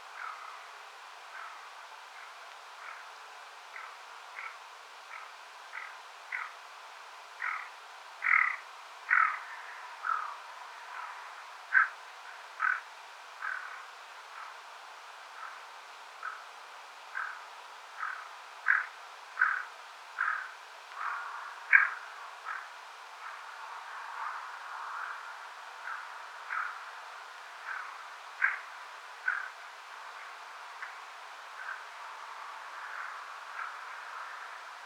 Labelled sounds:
Tufted Duck (Aythya fuligula)